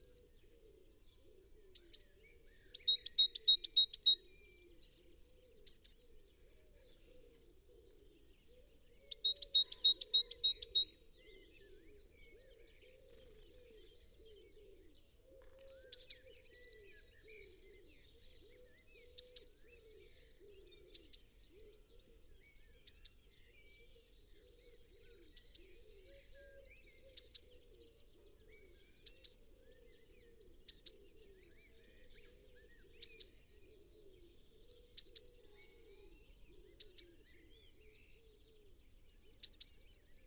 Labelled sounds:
Eurasian Blue Tit (Cyanistes caeruleus)
- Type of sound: song